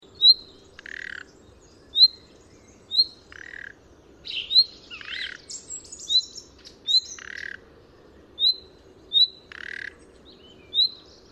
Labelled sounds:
Common Nightingale (Luscinia megarhynchos)
- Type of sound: alarm call, call
- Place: Collbató, Baix Llobregat, Catalonia, Spain
- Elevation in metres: 400
- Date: 2013-06-14 07:15